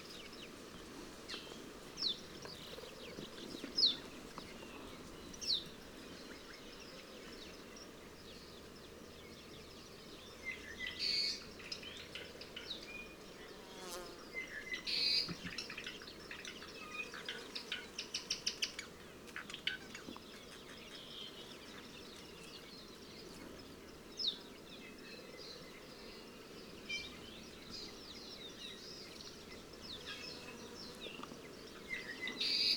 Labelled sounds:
Apapane (Himatione sanguinea)